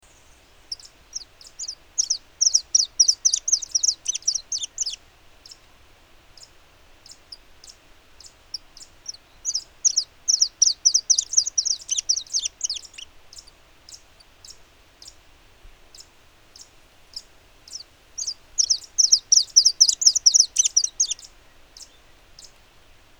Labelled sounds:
Chestnut-bellied Flowerpiercer (Diglossa gloriosissima)
- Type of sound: song
- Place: RNA El Colibrí del Sol, Páramo de Frontino, Antioquia, Colombia
- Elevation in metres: 3000
- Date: 2011-06-20 10:30